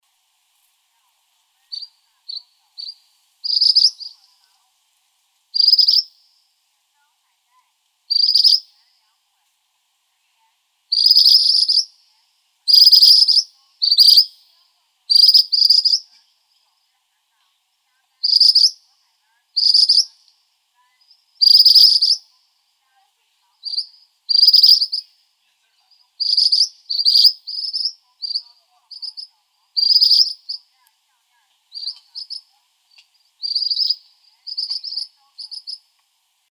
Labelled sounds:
Ashy Minivet (Pericrocotus divaricatus)
- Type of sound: call, flight call
- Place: Laotieshan, Liaoning, China
- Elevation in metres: 160
- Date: 2019-09-22 15:21